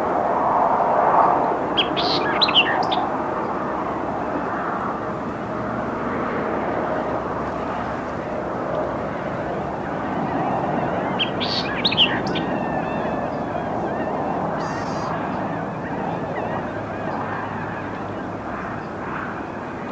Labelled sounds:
White-eyed Vireo (Vireo griseus)
- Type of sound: song